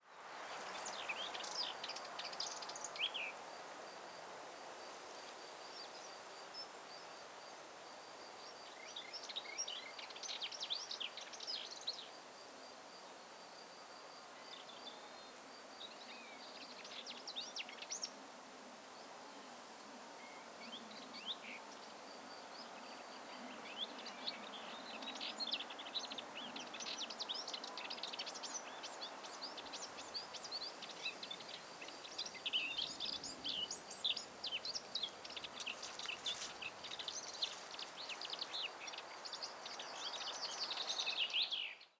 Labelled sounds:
Eastern Subalpine Warbler (Curruca cantillans)
- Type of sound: song
- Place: Milhars, Tarn, Occitanie, France
- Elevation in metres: 300
- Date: 2017-04-16 18:00